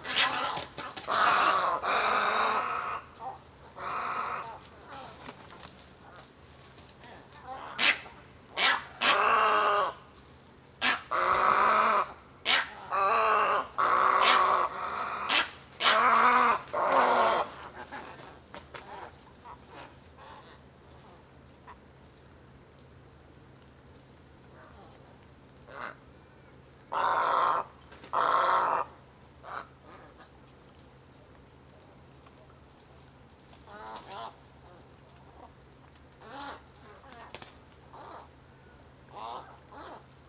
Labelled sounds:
Little Egret (Egretta garzetta)
- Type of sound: call